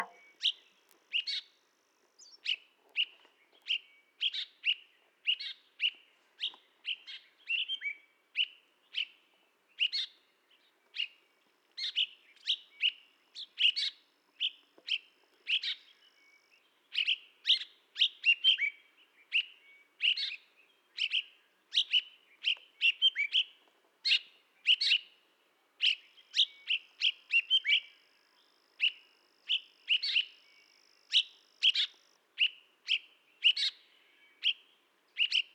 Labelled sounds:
Chestnut Bulbul (Hemixos castanonotus)
- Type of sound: song
- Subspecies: canipennis
- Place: Pak Sha O, Sai Kung District, New Territories, Hong Kong, China
- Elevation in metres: 70
- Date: 2012-02-19 07:30
- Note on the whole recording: Perched in evergreen broadleaf secondary forest. 12dB HP 700Hz